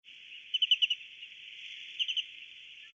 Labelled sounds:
Ruddy Turnstone (Arenaria interpres)
- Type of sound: flight call
- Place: Hoofdplaat, Zeeland, Netherlands
- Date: 2007-09-09 08:40